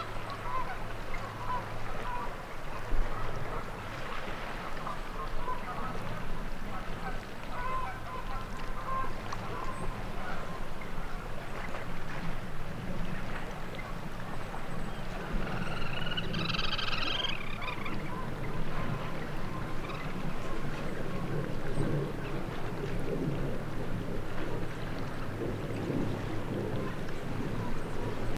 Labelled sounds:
Black Turnstone (Arenaria melanocephala)
- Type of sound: call